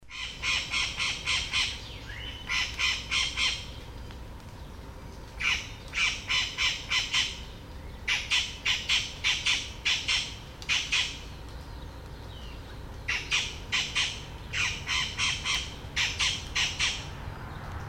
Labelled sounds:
White-fronted Amazon (Amazona albifrons)
- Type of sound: song
- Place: Zamorano Univ. campus, San Antonio de Oriente, Francisco Morazan, Honduras
- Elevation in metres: 800
- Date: 2014-06-01 07:00